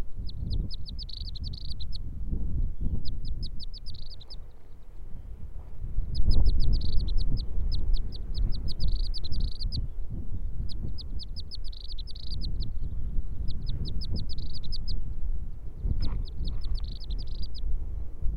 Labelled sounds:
Buff-winged Cinclodes (Cinclodes fuscus)
- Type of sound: song